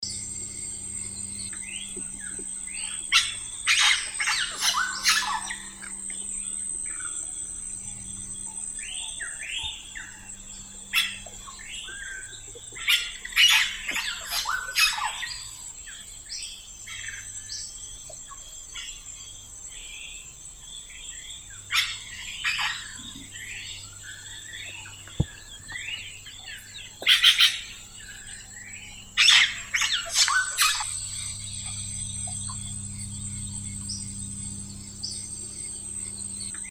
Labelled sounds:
Yellow-rumped Cacique (Cacicus cela)
- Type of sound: song
- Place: Vereda Santa Rita, Piamonte, Cauca, Colombia
- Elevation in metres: 300
- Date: 2020-07-31 09:30